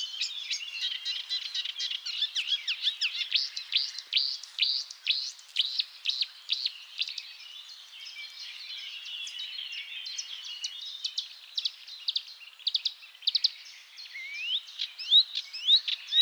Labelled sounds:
Eurasian Reed Warbler (Acrocephalus scirpaceus)
- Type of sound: song